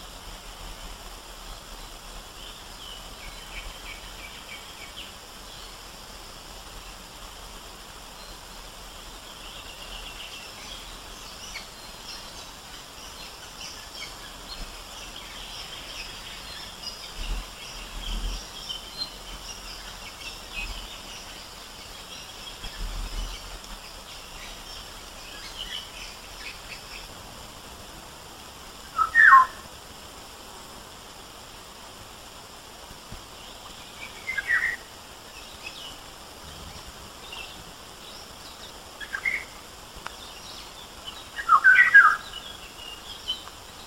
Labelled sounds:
Eurasian Golden Oriole (Oriolus oriolus)
- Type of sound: song